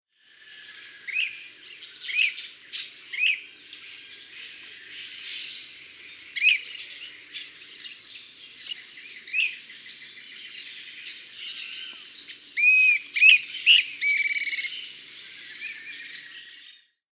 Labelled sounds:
Great Crested Flycatcher (Myiarchus crinitus)
- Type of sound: song
- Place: La Selva biological station, Heredia, Costa Rica
- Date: 2010-03-13 07:45